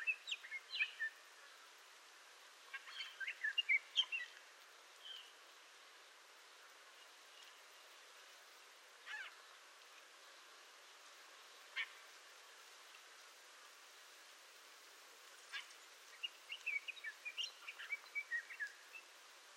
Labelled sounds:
Scott's Oriole (Icterus parisorum)
- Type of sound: subsong